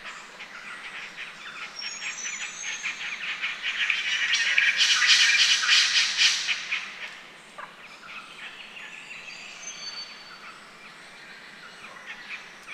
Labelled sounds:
Spangled Drongo (Dicrurus bracteatus)